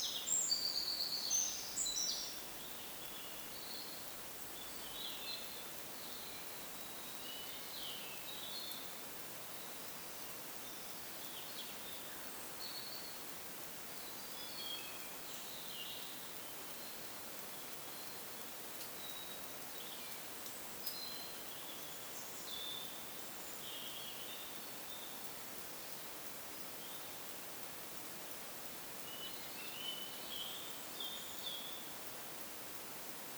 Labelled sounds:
Eurasian Wren (Troglodytes troglodytes)
- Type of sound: song